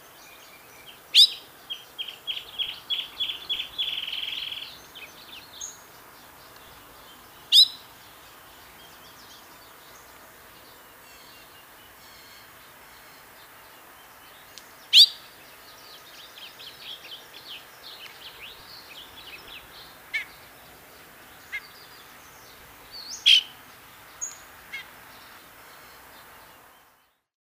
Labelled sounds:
Hooded Oriole (Icterus cucullatus)